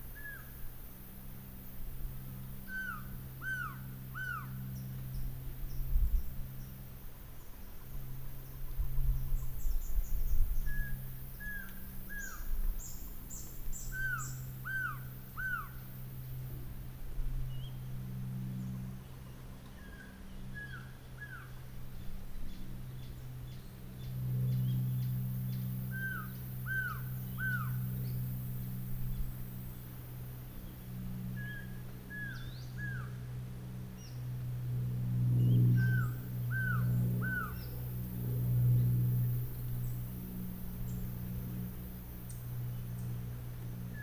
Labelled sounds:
Black-throated Trogon (Trogon rufus)
- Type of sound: song